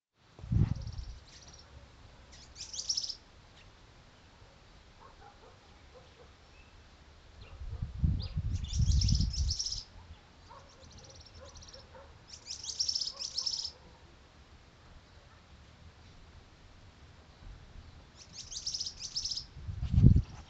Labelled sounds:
Sharp-billed Canastero (Asthenes pyrrholeuca)
- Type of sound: song
- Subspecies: sordida
- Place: Lago Moreno, San Carlos de Bariloche, Bariloche, Río Negro, Argentina
- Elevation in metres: 782
- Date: 2015-12-05 13:20
- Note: At distributional limit (actually, ecoregional limit). A pair installed on house backyards for breeding (my house and surrounding ones). Not seen or heard before at this particular site in 15 years. There's much gallery forest and matorral near houses. The most ecologically similar species that is regularly present (breeding visitor) in the area is Leptasthenura aegithaloides